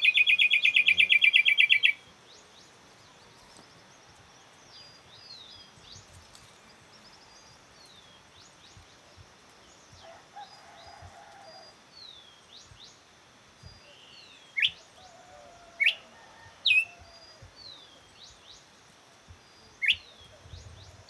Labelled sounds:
Black-striped Sparrow (Arremonops conirostris)
- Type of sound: song